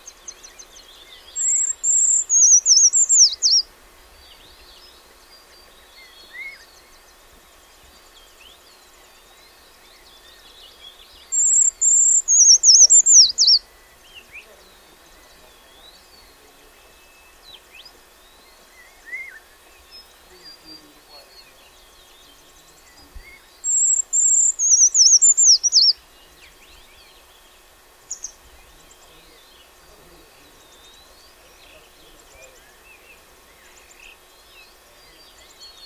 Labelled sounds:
Hodgson's Treecreeper (Certhia hodgsoni)
- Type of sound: song
- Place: Longcanggou, Yingjing, Sichuan, China
- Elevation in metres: 1800
- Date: 2015-06-10 13:00